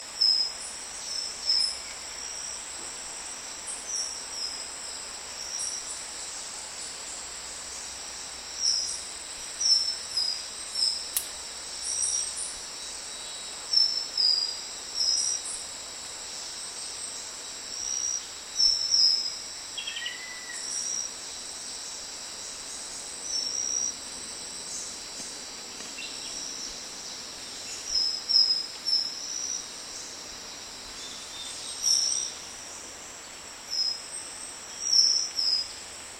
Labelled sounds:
Blue-backed Tanager (Cyanicterus cyanicterus)
- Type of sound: song
- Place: Kourou, Roche-Corail, French Guiana
- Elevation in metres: 60
- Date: 2018-06-19 11:30